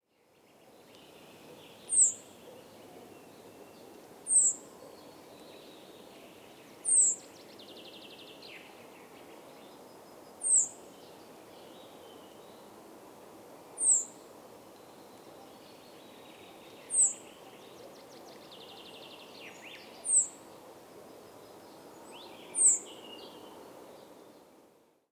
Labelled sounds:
Yellowhammer (Emberiza citrinella)
- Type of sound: alarm call
- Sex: male
- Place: Gmina Wyry (near Wyry), mikołowski, śląskie, Poland
- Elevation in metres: 260
- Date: 2021-04-26 19:41
- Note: The same bird as XC642909. Coniferous forest, ME 66, Tascam DR-100 MK III